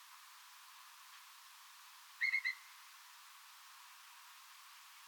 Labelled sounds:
Eurasian Whimbrel (Numenius phaeopus)
- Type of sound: nocturnal flight call
- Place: Arrondissement de Caen (near Feuguerolles-Bully), Calvados, Normandie, France
- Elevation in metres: 60
- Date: 2022-04-25 03:30